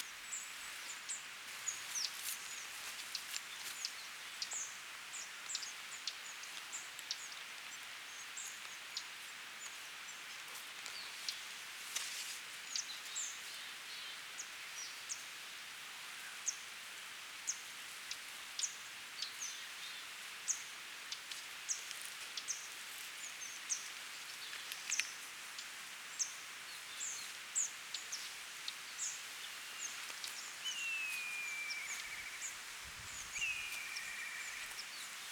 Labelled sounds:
Olive-backed Pipit (Anthus hodgsoni)
- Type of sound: call, flight call
- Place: Ulaanbaatar, Khan-Uul, Ulaanbaatar, Mongolia
- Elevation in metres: 2000
- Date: 2022-08-25 12:00